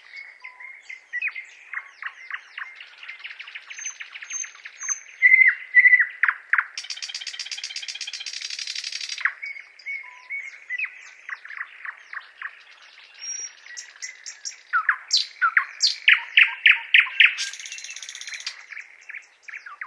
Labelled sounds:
Thrush Nightingale (Luscinia luscinia)
- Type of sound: song